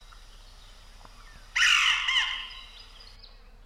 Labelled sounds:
Australian Owlet-nightjar (Aegotheles cristatus)
- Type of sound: call
- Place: Stirling Range National Park, Shire of Gnowangerup, Western Australia, Australia
- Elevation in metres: 220
- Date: 2016-12-18 04:25
- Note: Bird heard a couple of times during the night. Recorded one call early morning